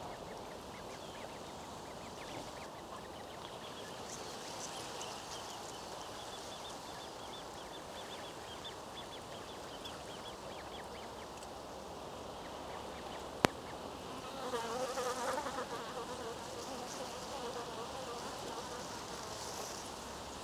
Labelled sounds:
Eurasian Wigeon (Mareca penelope)
- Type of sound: call